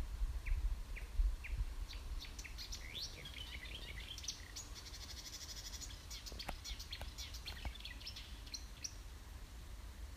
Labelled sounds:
Marsh Warbler (Acrocephalus palustris)
- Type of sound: song